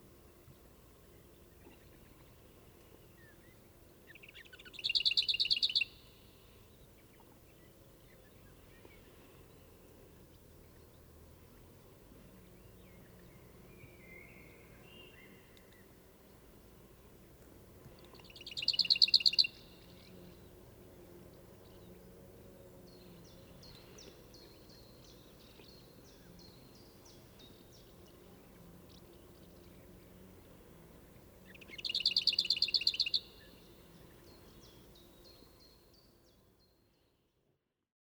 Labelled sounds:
Lesser Whitethroat (Curruca curruca)
- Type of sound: song